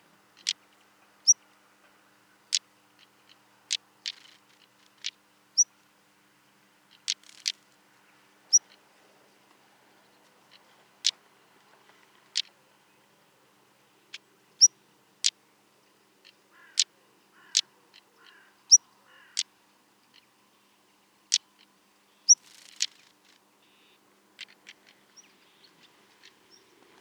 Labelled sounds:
European Stonechat (Saxicola rubicola)
- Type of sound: call
- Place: Les Bréviaires, Yvelines, Île-de-France, France
- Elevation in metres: 170
- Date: 2019-08-03 06:30